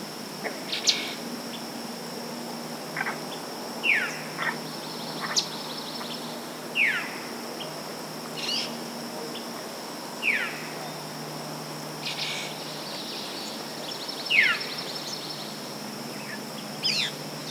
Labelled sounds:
Veery (Catharus fuscescens)